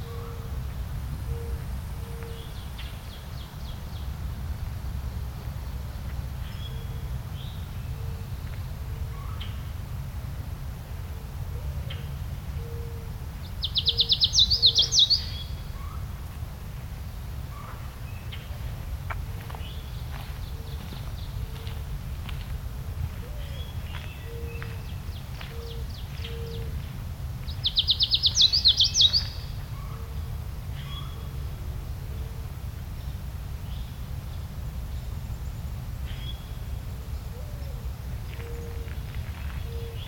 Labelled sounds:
Common Yellowthroat (Geothlypis trichas)